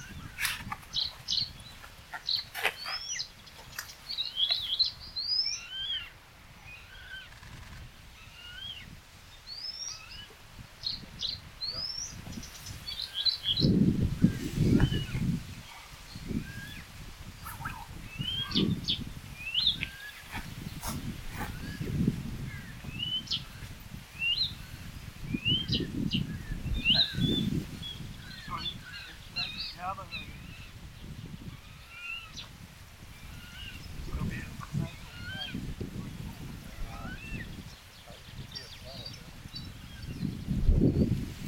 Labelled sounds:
Blyth's Reed Warbler (Acrocephalus dumetorum)